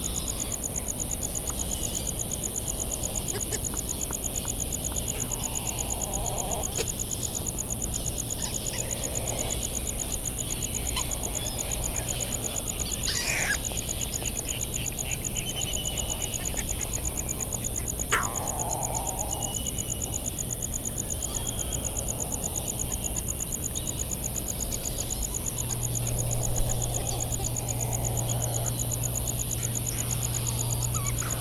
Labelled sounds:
Bonin Petrel (Pterodroma hypoleuca)